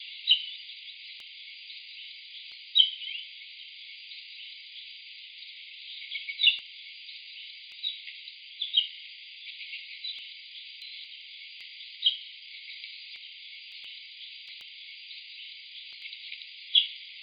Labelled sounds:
Guianan Tyrannulet (Zimmerius acer)
- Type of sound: call
- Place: Pacoti, Ceará, Brazil
- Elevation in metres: 750
- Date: 2019-07-16 09:00